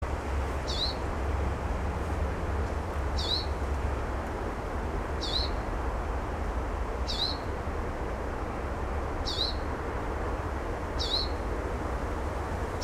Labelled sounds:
Common Rosefinch (Carpodacus erythrinus)
- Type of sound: begging call
- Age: juvenile
- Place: Botanicheskiy sad (near Cheboksary), Gorod Cheboksary, Chuvashia Republic, Russian Federation
- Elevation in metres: 180
- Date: 2019-06-25 10:00